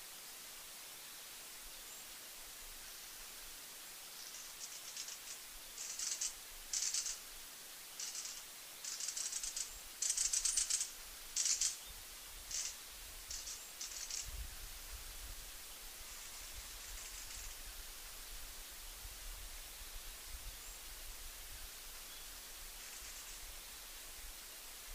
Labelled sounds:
Mistle Thrush (Turdus viscivorus)